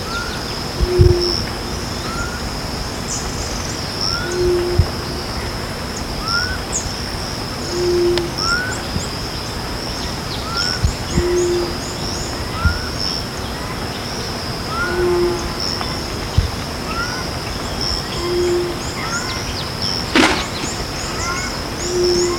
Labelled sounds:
White-faced Nunbird (Hapaloptila castanea)
- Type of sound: song